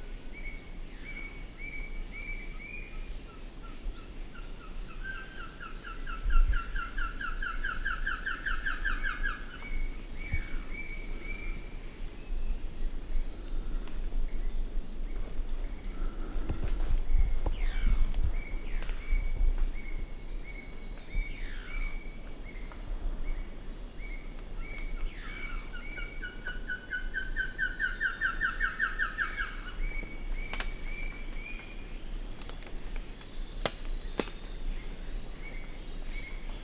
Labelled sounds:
Buff-throated Woodcreeper (Xiphorhynchus guttatus)
- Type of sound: song